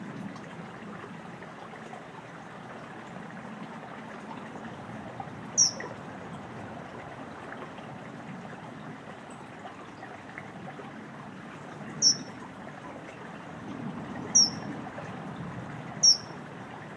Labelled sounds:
Dunnock (Prunella modularis)
- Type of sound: call
- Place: Ballymoney, Wexford, County Wexford, Ireland
- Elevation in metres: 40
- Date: 2022-11-29 08:30